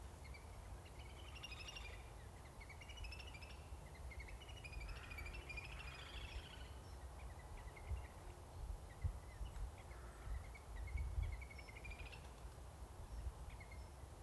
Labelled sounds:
Little Grebe (Tachybaptus ruficollis)
- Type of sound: call, duet
- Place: Great Britain (near Empingham), Rutland, England, United Kingdom
- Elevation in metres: 70
- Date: 2023-12-15 08:30
- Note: Calls from group of three birds on reed-fringed pond; traditionally regarded as not very vocal in winter